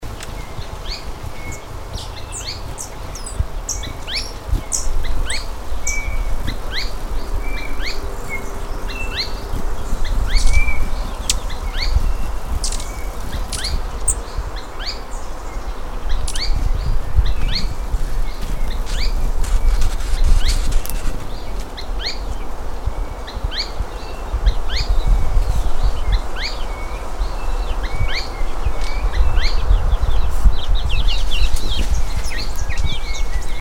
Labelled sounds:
Azara's Spinetail (Synallaxis azarae)
- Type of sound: call
- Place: Soata (Reserva de Aves para Amazilia castaneiventris y Macroagelaius), Colombia
- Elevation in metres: 1800
- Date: 2012-02-09 14:21